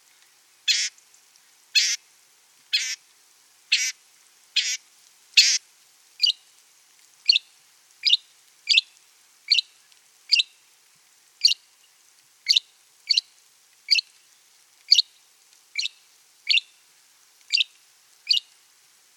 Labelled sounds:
Great Grey Shrike (Lanius excubitor)
- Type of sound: song